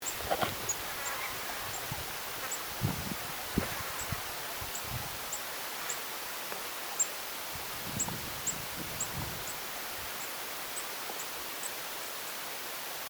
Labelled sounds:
Ochre-naped Ground Tyrant (Muscisaxicola flavinucha)
- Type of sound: call
- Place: Laguna LA5, Meseta Lago Buenos Aires, Santa Cruz, Argentina
- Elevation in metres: 1400
- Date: 2018-01-09 12:00
- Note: Calls of an adult, about 10ft away